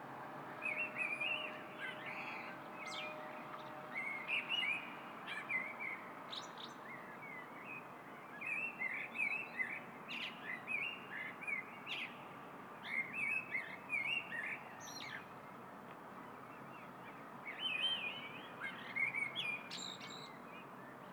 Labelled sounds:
Common Blackbird (Turdus merula)
- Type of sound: song